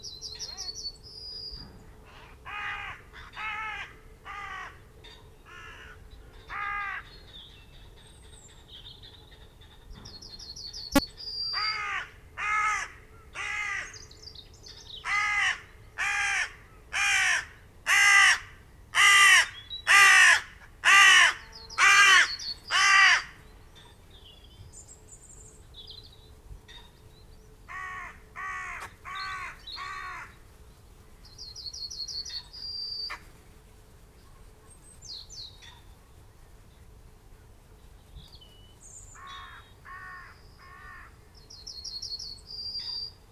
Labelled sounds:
Carrion Crow (Corvus corone)
- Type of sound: call, flight call, wing beats
- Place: Ryedale District (near West Lutton), North Yorkshire, England, United Kingdom
- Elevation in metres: 100
- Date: 2016-03-19 06:49